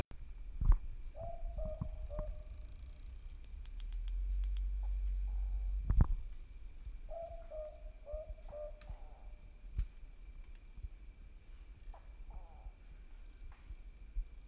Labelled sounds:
Australian Boobook (Ninox boobook)
- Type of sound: song
- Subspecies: cinnamomina
- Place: Babar, inland from Tepa, Maluku, Indonesia
- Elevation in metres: 50
- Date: 2009-08-17 20:30